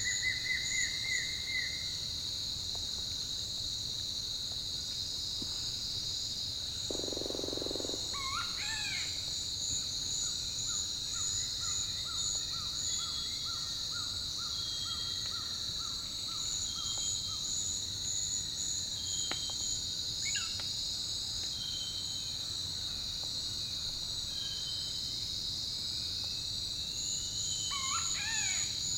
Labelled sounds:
Scaly-breasted Woodpecker (Celeus grammicus)
- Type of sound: song